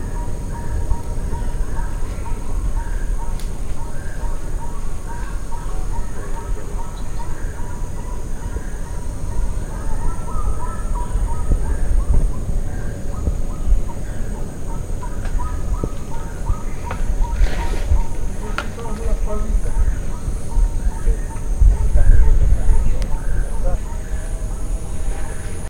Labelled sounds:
Baudo Guan (Penelope ortoni)